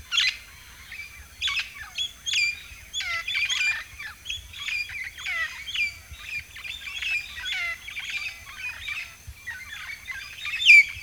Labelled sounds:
Red-lored Amazon (Amazona autumnalis)
- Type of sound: call